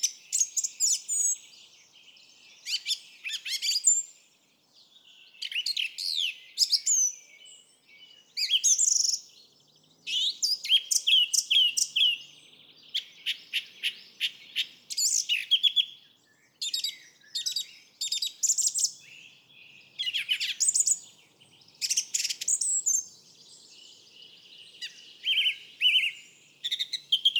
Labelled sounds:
Song Thrush (Turdus philomelos)
- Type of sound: song